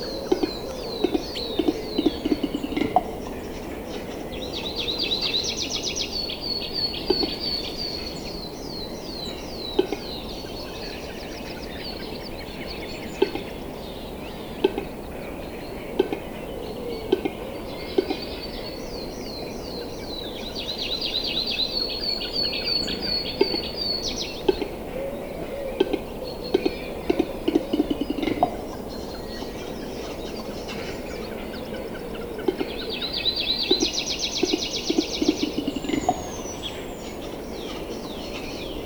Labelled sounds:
Western Capercaillie (Tetrao urogallus)